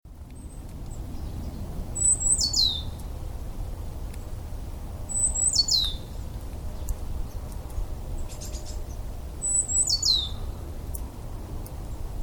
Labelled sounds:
Great Tit (Parus major)
- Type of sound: call
- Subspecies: major
- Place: Mornex, St. Jean-de-Gonville, Ain, France
- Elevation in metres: 600
- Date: 2013-01-28 10:00